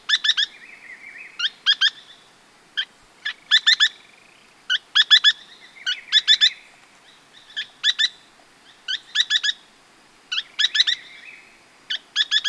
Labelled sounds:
Spix's Spinetail (Synallaxis spixi)
- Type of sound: canto